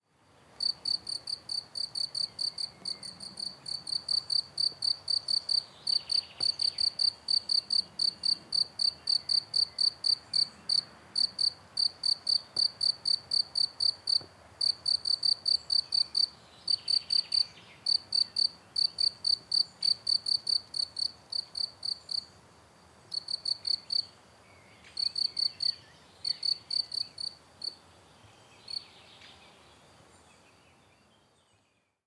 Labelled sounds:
Field Cricket (Gryllus campestris)
- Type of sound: calling song, song
- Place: Enzkreis (near Mühlacker), Karlsruhe, Baden-Württemberg, Germany
- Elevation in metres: 320
- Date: 2019-05-19 16:25
- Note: Very narrow strip of meadow between farmland and forest. 20°C, 50% cloudy, light wind. High-pass filter 75 Hz 48 dB, 400 Hz 6 dB